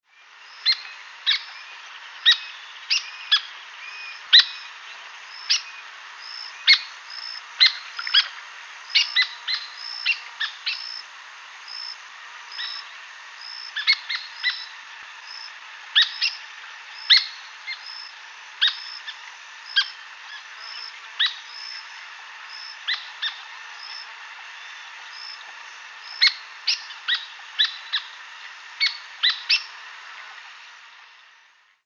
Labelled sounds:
Yellow-billed Tern (Sternula superciliaris)
- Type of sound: song
- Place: Puesto IBAMA-Ruta Transpantaneira, Mato Grosso, Brazil
- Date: 1997-04-22